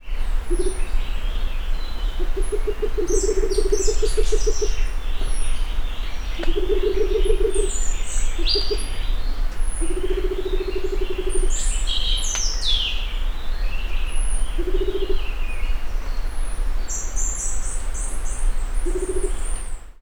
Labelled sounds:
Andean Motmot (Momotus aequatorialis)
- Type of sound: duet
- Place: Napo: 'Cabañas San Isidro', 1-2 km SW Cosanga, Ecuador
- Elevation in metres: 2100
- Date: 2024-03-10 09:31